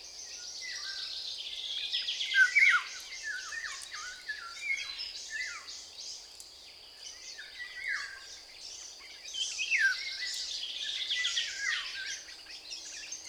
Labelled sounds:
Eurasian Golden Oriole (Oriolus oriolus)